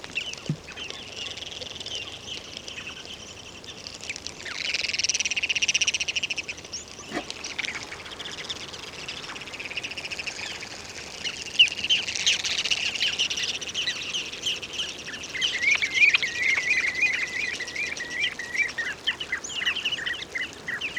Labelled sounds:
Ruddy Turnstone (Arenaria interpres)